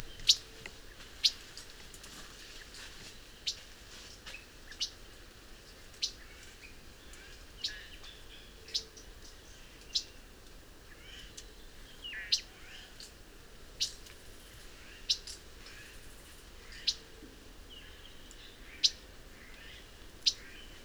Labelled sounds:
Red-breasted Chat (Granatellus venustus)
- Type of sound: call
- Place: Oax, Mex, parque Nacional Huatulco, Mexico
- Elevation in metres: 100
- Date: 2024-03-14 17:14